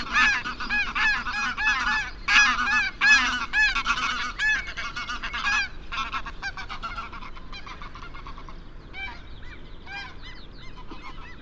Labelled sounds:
Greylag Goose (Anser anser)
- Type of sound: call